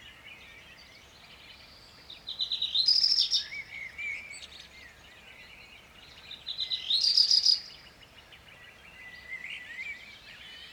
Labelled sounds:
Black Redstart (Phoenicurus ochruros)